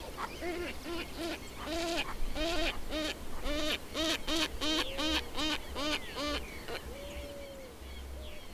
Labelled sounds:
White-faced Ibis (Plegadis chihi)
- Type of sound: call
- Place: Victoria, Entre Ríos, Argentina
- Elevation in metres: 10
- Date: 2022-09-25 09:44
- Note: Individuo sobre vegetación acuática en la laguna El Embudo Individual on aquatic vegetation in El Embudo lagoon